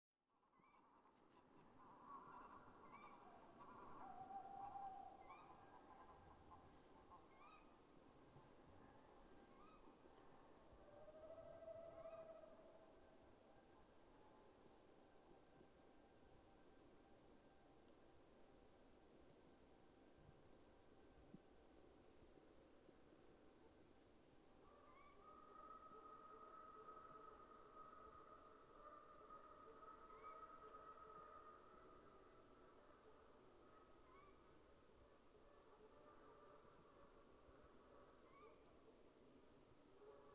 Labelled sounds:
Tawny Owl (Strix aluco)
- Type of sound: call, song
- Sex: female, male
- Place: Ryholm, Västergötland, Sweden
- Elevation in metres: 90
- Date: 2015-03-21 19:22